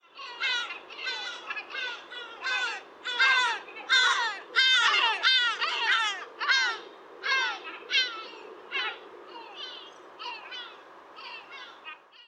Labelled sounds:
Yellow-legged Gull (Larus michahellis)
- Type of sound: flight call
- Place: El Prat de Llobregat (Barcelona), Catalunya, Spain
- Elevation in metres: 0
- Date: 2019-12-26 08:00
- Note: Flight calls from group flying over my apartment in early-morning commute